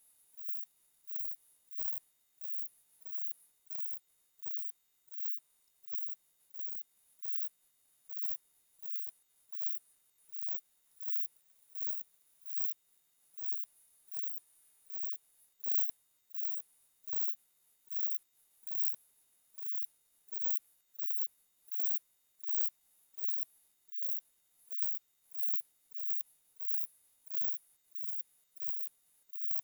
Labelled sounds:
Lucasinova nigromarginata
- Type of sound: calling song